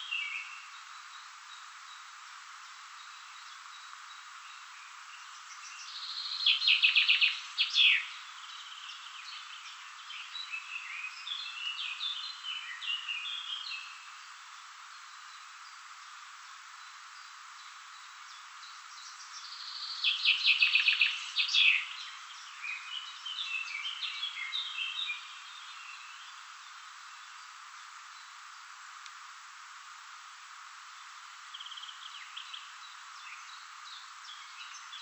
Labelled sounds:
Common Chaffinch (Fringilla coelebs)
- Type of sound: song